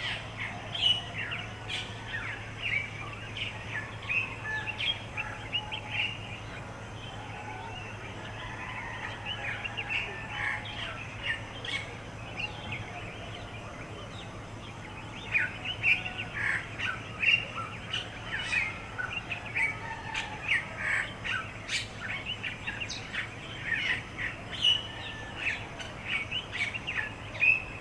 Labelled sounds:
Greater Blue-eared Starling (Lamprotornis chalybaeus)
- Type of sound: song